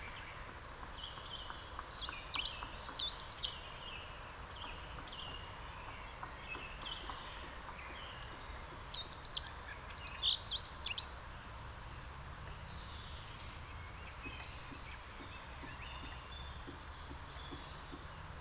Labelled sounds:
Dunnock (Prunella modularis)
- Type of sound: song